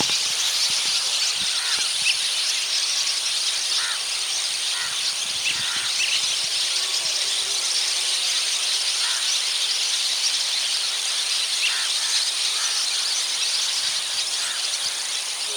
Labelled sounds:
Barn Swallow (Hirundo rustica)
- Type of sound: call
- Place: Kerawalapitiya Dump, Sri Lanka
- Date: 2022-03-10 07:49
- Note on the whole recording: Huge roost of >1000 birds